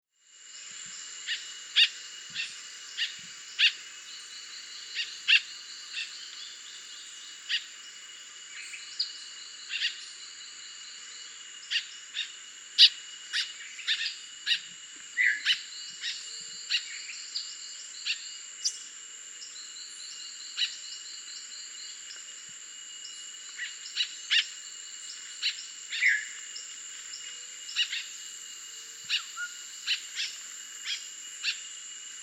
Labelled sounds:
Scarlet-rumped Tanager (Ramphocelus passerinii)
- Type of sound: call
- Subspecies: costaricensis
- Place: Esquinas lodge, Piedras Blancas NP, Puntarenas, Costa Rica
- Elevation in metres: 100
- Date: 2010-03-19 16:15